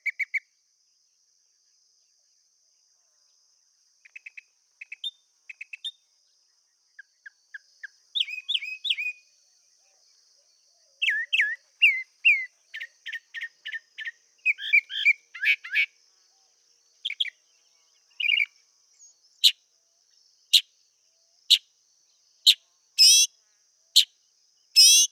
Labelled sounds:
Northern Mockingbird (Mimus polyglottos)